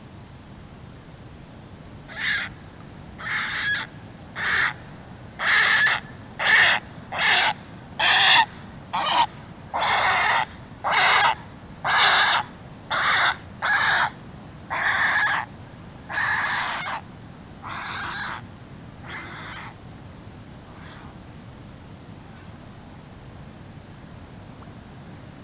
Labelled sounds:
Grey Heron (Ardea cinerea)
- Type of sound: nocturnal flight call
- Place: Ireland (near Ballyvoge), Cork, County Cork, Ireland
- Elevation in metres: 50
- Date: 2021-08-15 03:00